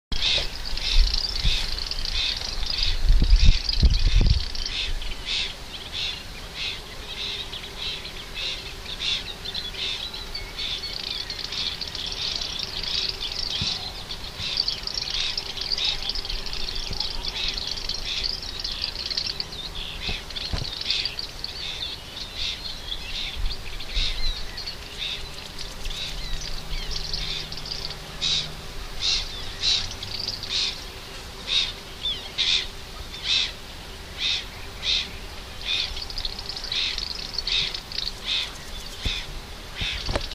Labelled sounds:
Common Grasshopper Warbler (Locustella naevia)
- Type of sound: song
- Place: Gmina Jeziorzany (near Przytoczno), Lubartów County, Lublin Voivodeship, Poland
- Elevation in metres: 130
- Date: 2013-07-06 19:00